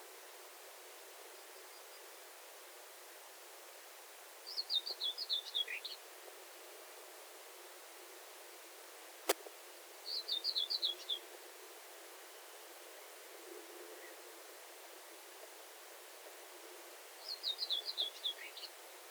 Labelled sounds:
Common Whitethroat (Curruca communis)